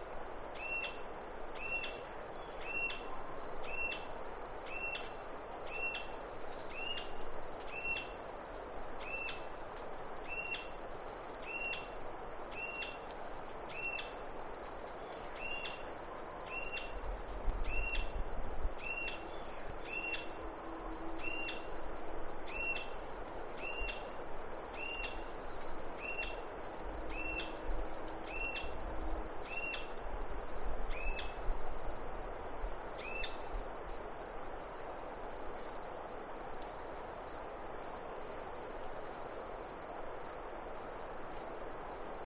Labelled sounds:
Bluish-fronted Jacamar (Galbula cyanescens)
- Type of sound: call